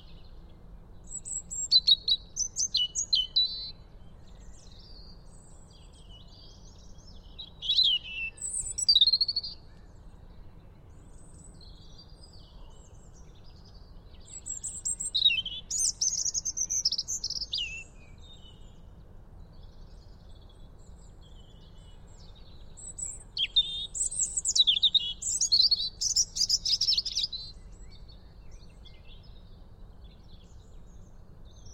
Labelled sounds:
European Robin (Erithacus rubecula)
- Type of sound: song